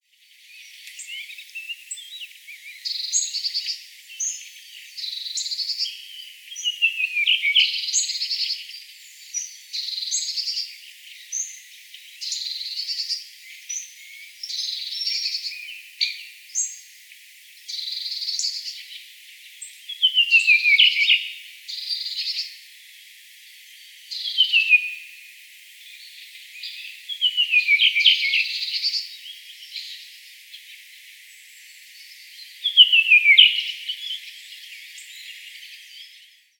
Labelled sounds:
Redwing (Turdus iliacus)
- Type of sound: song
- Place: Riesewohld, Dithmarschen, Schleswig-Holstein, Germany
- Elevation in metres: 20
- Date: 2012-04-03
- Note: at the rim of a mixed dedicuous forest